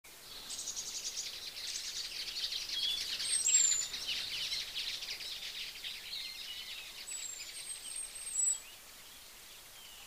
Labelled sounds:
Common Linnet (Linaria cannabina)
- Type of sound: call, flight call, song
- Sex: female, male
- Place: arroyo algarbe, hinojos, huelva, andalucía, Spain
- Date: 2016-01-26
- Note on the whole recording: Parte 5 de 6. Songscape de pardillo. Este audio está tomado a lo largo de la tarde cuando estos sociables pájaros van a las espesas orillas de un pequeño arroyo con algo de agua a beber, bañarse, socializar y descansar. Las orillas están jalonadas de algunos grupos de álamos y de espesas zarzas tupidas. En klos alrededores un olivar adehesado y un campo de trigo